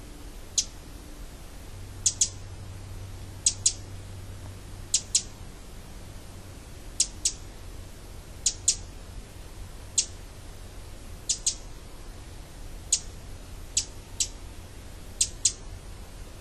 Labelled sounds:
Pacific Wren (Troglodytes pacificus)
- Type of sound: call